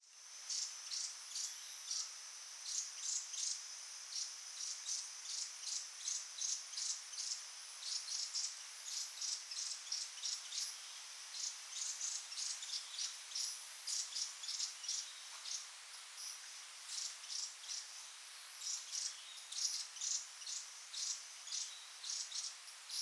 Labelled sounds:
Yellow-bellied Warbler (Abroscopus superciliaris)
- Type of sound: call
- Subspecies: sakaiorum
- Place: San Kala Khiri national park, Thailand
- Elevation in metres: 100
- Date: 2023-05-21 12:30